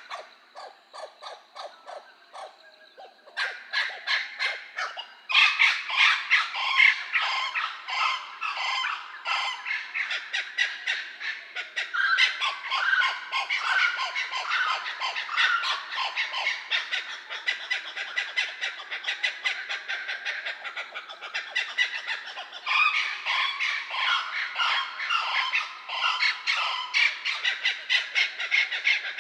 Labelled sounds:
Blue-winged Kookaburra (Dacelo leachii)
- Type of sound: song